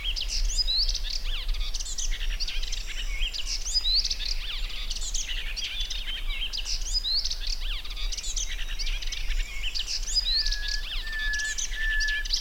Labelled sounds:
Melodious Warbler (Hippolais polyglotta)
- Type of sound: song